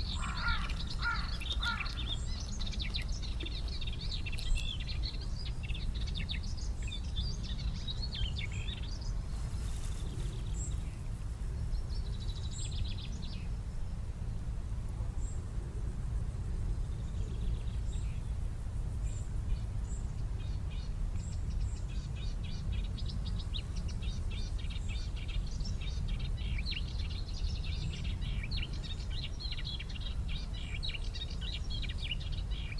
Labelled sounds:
Melodious Warbler (Hippolais polyglotta)
- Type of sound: Various songs types